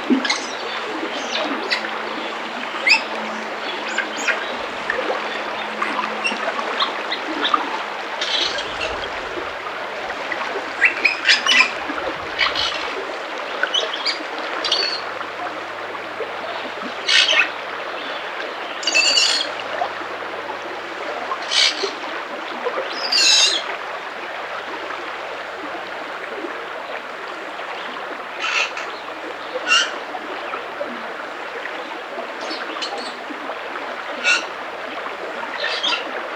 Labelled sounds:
Yellow-rumped Cacique (Cacicus cela)
- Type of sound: call
- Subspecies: cela
- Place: Caño Orosi, Finca Candalayes, Vereda Candalayes, Trinidad, Casanare, Colombia
- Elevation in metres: 180
- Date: 2012-07-19 12:30
- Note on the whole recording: Bosque de Galeria.Reference:OHMJPLB_B3